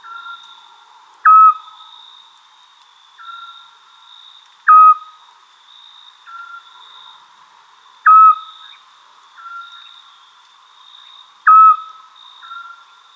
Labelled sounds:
Eurasian Scops Owl (Otus scops)
- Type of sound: song